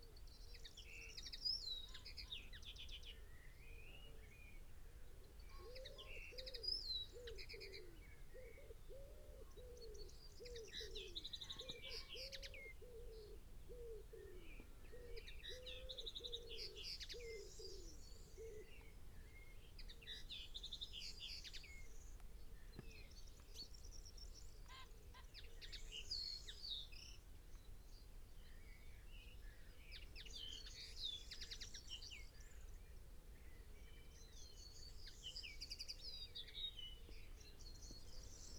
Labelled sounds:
Common Linnet (Linaria cannabina)